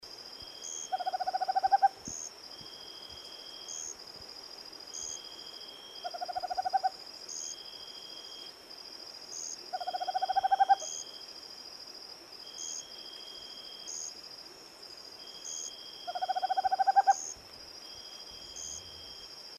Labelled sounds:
Tropical Screech Owl (Megascops choliba)
- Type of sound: song
- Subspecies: choliba
- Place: Chapada dos Guimaraes, MT, Brazil
- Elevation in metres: 735
- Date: 2008-09-05 18:35